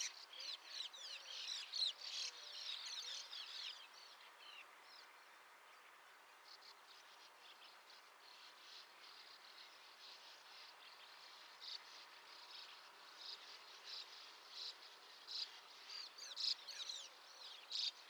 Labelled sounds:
Sand Martin (Riparia riparia)